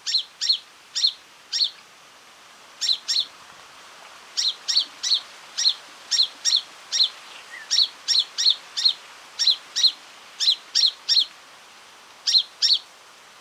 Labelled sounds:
Brown-throated Sunbird (Anthreptes malacensis)
- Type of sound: song